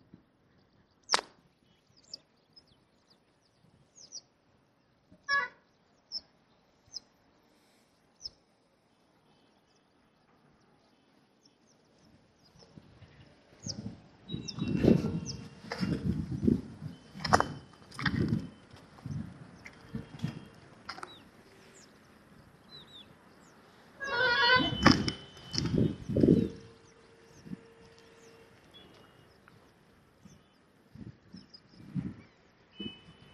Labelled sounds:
River Tern (Sterna aurantia)
- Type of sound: call